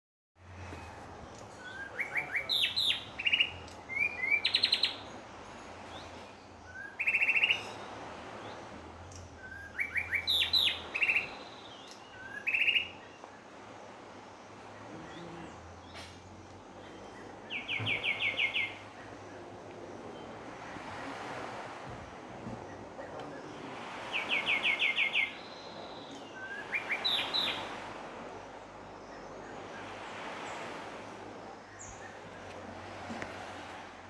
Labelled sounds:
Grey-capped Warbler (Eminia lepida)
- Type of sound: song
- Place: Rubondo island NP, Tanzania
- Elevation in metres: 1117
- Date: 2019-10-09
- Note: natural vocallisation from a bird in thick tangled bushes